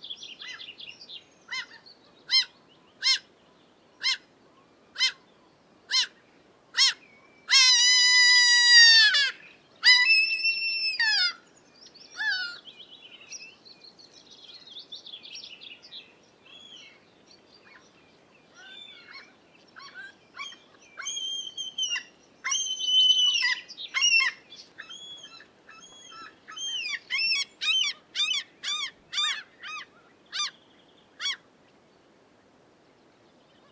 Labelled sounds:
Common Gull (Larus canus)
- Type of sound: call